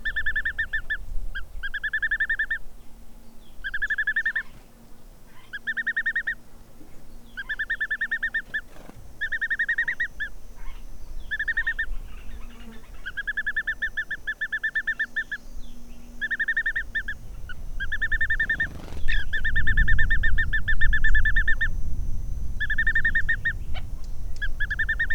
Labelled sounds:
Spot-flanked Barbet (Tricholaema lacrymosa)
- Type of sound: begging call